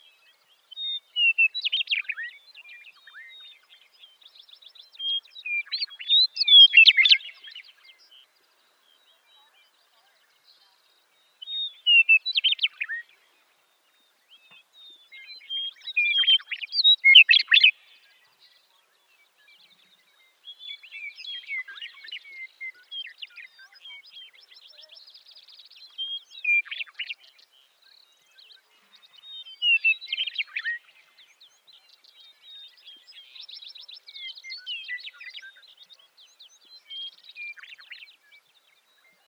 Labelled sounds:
Western Meadowlark (Sturnella neglecta)